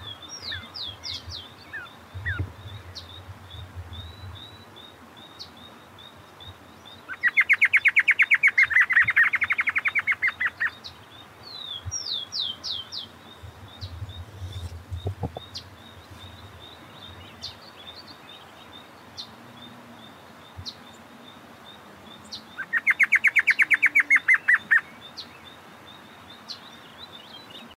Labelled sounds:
Large-billed Antwren (Herpsilochmus longirostris)